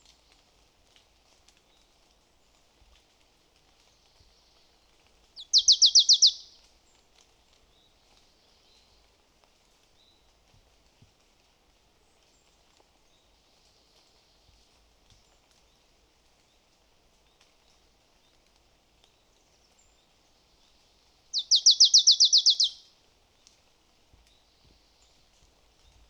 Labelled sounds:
Marsh Tit (Poecile palustris)
- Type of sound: song